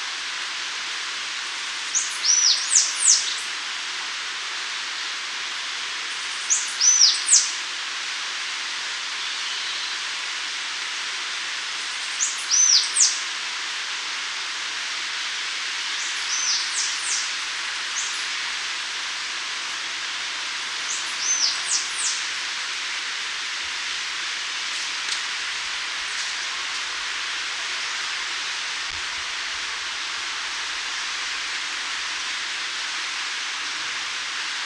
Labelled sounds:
Bananaquit (Coereba flaveola)
- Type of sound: song